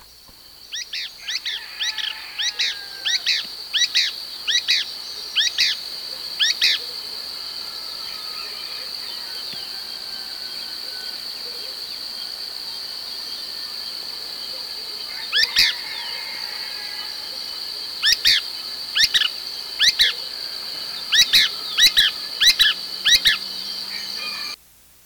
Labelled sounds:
Pale-breasted Spinetail (Synallaxis albescens)
- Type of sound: song
- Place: Alto Bonito, Cañón del río Barbas, Vereda Cruces, Filandia, Quindío, Colombia
- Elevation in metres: 1850
- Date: 2008-01-14 17:50